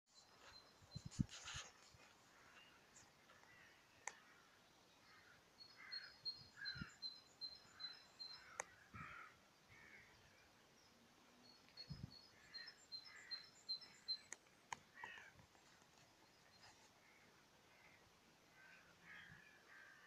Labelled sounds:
Great Tit (Parus major)
- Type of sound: song
- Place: Saint-Quay-Portrieux, Côtes-d'Armor, Bretagne, France
- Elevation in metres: 40
- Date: 2017-02-26 18:30